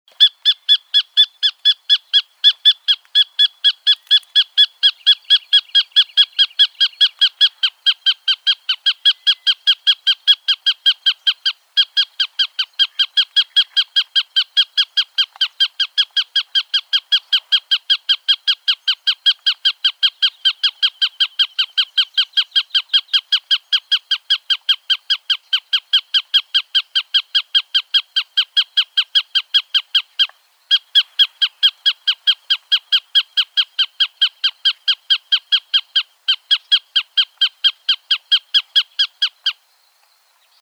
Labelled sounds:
Madagascar Flufftail (Sarothrura insularis)
- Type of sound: song
- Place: Ranomafana National Park, Vohiparara, Madagascar
- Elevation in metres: 950
- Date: 2012-11-14